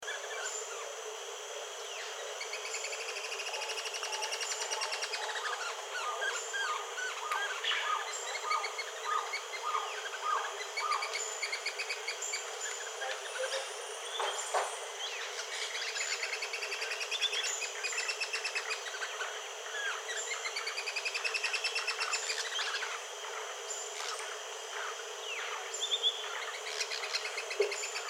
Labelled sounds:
Zimmer's Woodcreeper (Dendroplex kienerii)
- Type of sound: call
- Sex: female, male
- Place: right bank of the medio Rio Jurua, near Bauana, Brazil
- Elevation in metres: 90
- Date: 2014-01-07 09:30